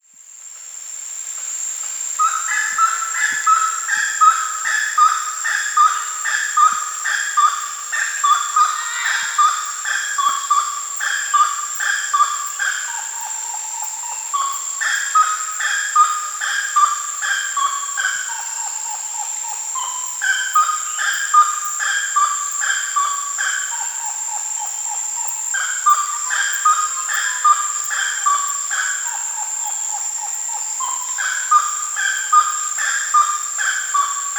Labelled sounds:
Grey-cowled Wood Rail (Aramides cajaneus)
- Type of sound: song
- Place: Roura, Beauséjour, French Guiana
- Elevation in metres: 110
- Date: 2020-06-29 19:00